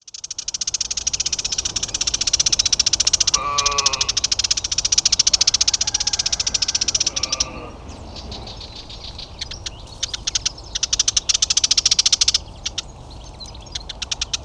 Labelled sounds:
Sardinian Warbler (Curruca melanocephala)
- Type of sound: call
- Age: adult
- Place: Villapiana, Provincia di Cosenza, Calabria, Italy
- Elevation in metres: 650
- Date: 2022-03-27 11:15